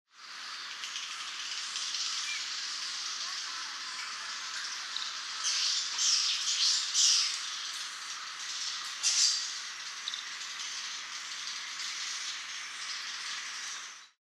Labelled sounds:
Indian Swiftlet (Aerodramus unicolor)
- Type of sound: call
- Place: Munnar, Idukki County, Kerala, India
- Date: 2017-04-15 17:45
- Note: Calls and echolocation clicks of birds flying inside a small cave